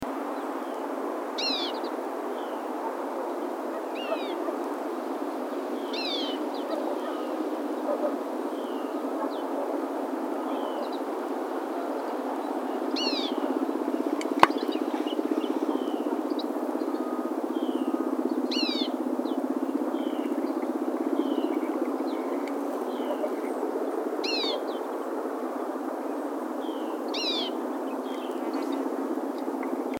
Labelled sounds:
Black-headed Greenfinch (Chloris ambigua)
- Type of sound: call
- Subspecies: ambigua
- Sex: male
- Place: Hills west of Shuhe, near Lijiang, Yunnan, China
- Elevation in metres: 2500
- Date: 2012-06-08 11:00